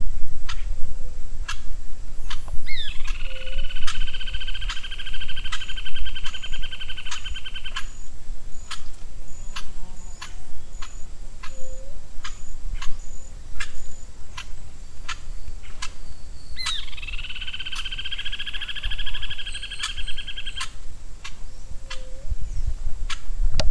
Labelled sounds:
Black-crested Antshrike (Sakesphorus canadensis)
- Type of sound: song
- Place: Route de Guatemala (Kourou), French Guiana
- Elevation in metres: 0
- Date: 2013-06-19 10:00
- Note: A small road between mangrove and forest on white sand